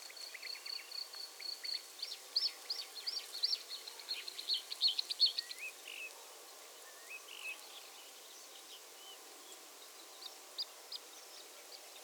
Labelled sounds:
Bluethroat (Luscinia svecica)
- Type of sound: song